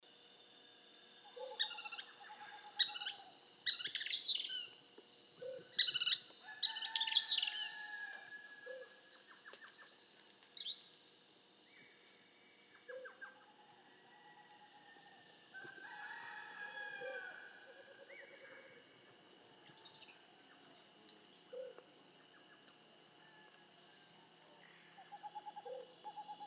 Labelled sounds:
Thick-billed Kingbird (Tyrannus crassirostris)
- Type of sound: dawn song
- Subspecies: pompalis
- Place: Arroyo La Aduana, Álamos, Sonora, Mexico
- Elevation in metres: 500
- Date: 2018-07-23 05:03
- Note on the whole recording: [most dawn song over by this date, just a few heard giving it on this trip]